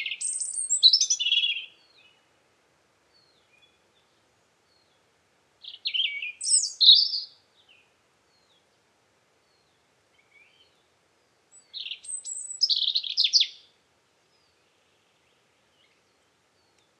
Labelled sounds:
European Robin (Erithacus rubecula)
- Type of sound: song